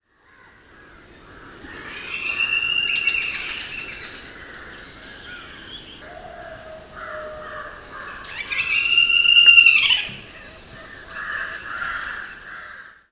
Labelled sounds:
Black-rumped Flameback (Dinopium benghalense)
- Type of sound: call
- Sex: male
- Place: Meppayur, Kozhikode, Kerala, India
- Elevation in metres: 30
- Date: 2019-03-12 17:30